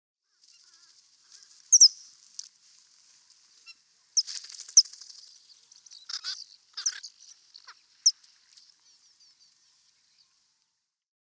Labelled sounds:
Malachite Kingfisher (Corythornis cristatus)
- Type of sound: call
- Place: Lake Awassa, Ethiopia
- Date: 2015-12-16 18:00